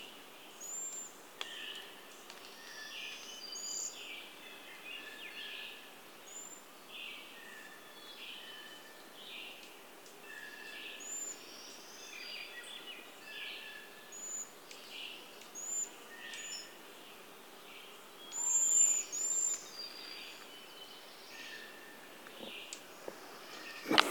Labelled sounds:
Cedar Waxwing (Bombycilla cedrorum)
- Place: St. Georges Road, Provincial Forest 164566, Cardigan, Prince Edward Island, Canada
- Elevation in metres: 20
- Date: 2021-07-11 06:29